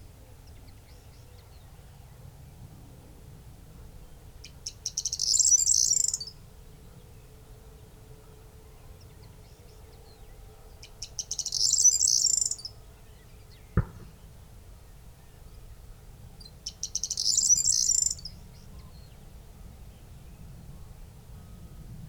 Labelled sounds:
Corn Bunting (Emberiza calandra)
- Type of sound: song